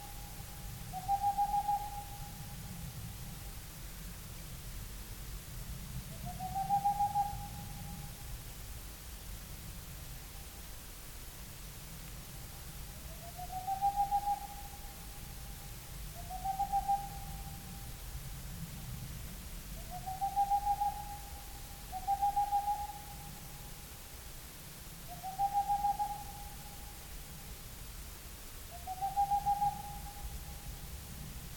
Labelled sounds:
Boreal Owl (Aegolius funereus)
- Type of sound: song